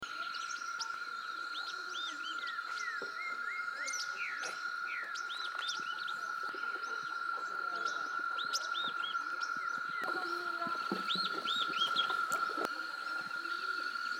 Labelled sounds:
Sooty-headed Tyrannulet (Phyllomyias griseiceps)
- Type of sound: song
- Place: Village 10km north of Oventeni, Ucayali Region, Peru
- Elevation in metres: 1100
- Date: 2013-09-29 06:59
- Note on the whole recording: The 'Gran Pajonal Tyrannulet', Sooty-headed T/Bolivian. Likely Sh T. These are all recordings without playback from one individual, intervals shortened. Highpass 250Hz, volume up